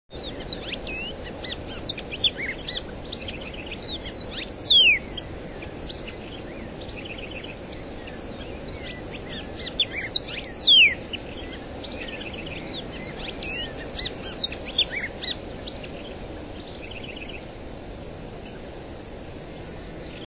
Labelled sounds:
Golden-billed Saltator (Saltator aurantiirostris)
- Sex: male
- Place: Alrededores Paso Centurión, Cerro Largo, Uruguay
- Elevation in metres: 70
- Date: 2015-11-02 12:00